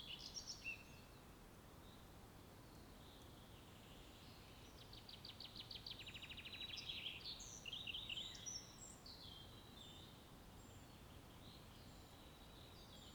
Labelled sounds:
Common Redstart (Phoenicurus phoenicurus)
- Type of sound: song